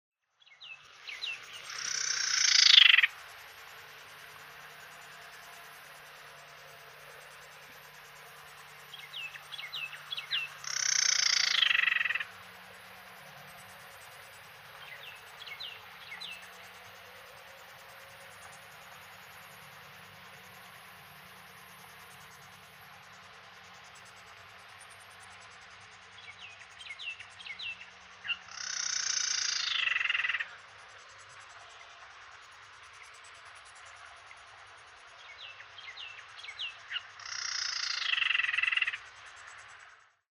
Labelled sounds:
Carolina Wren (Thryothorus ludovicianus)
- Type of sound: call, song
- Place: Scrub Ridge Trail, Merritt Island NWR, Brevard County, Florida, United States
- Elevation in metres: 0
- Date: 2013-07-16 10:26
- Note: singing bird was about 30 meters away from calling bird